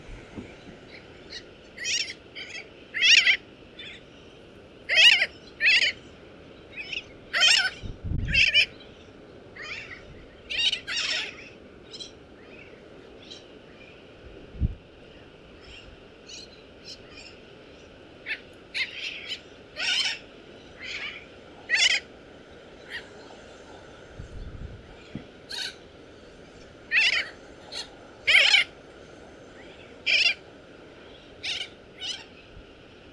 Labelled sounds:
Sooty Tern (Onychoprion fuscatus)
- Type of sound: flight call
- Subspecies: oahuensis
- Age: adult
- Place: Hikueru, Îles Tuamotu, Îles Tuamotu-Gambier, France
- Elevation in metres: -150
- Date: 2021-01-25 16:00